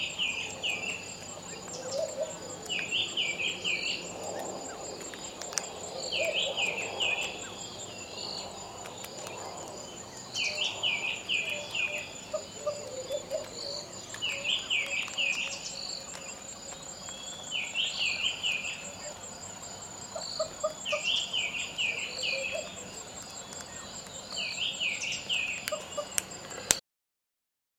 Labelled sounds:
White-browed Scrub Robin (Cercotrichas leucophrys)
- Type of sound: call